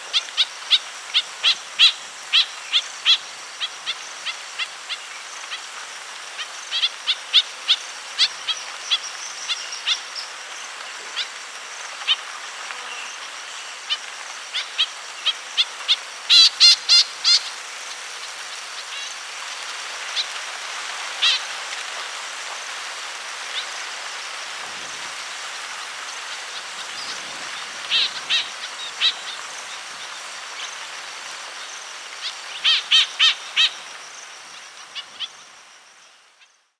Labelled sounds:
Ashy Woodswallow (Artamus fuscus)